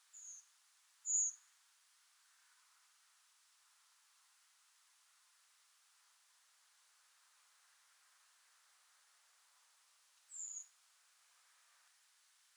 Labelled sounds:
Redwing (Turdus iliacus)
- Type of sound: flight call